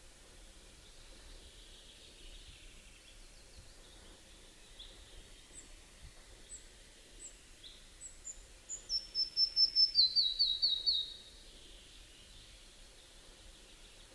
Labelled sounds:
Red-breasted Flycatcher (Ficedula parva)
- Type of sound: song